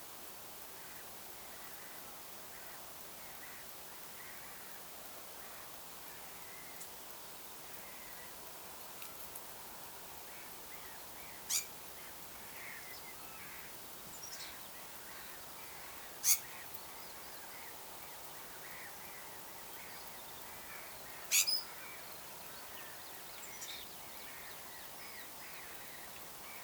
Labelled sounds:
Common Starling (Sturnus vulgaris)